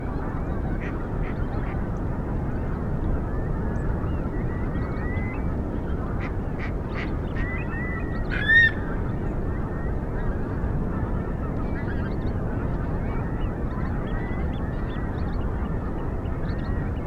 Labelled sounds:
Pink-footed Goose (Anser brachyrhynchus)
- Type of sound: call, flight call
- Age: adult
- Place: Budle Bay, Northumberland, England, United Kingdom
- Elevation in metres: 0
- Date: 2019-11-06 07:45
- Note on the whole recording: Pink-footed geese call soundscape ... not filtered ... SASS ... background noise ... roaring sea ... birds leaving roost ... taken from extended recording